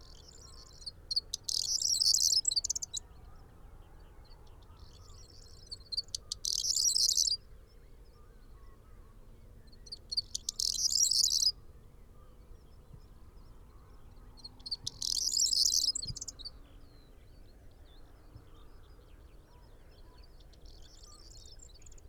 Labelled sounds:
Corn Bunting (Emberiza calandra)
- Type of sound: song